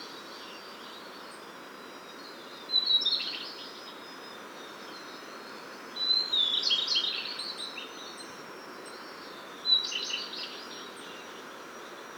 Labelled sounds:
Taiwan Shortwing (Brachypteryx goodfellowi)
- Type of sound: song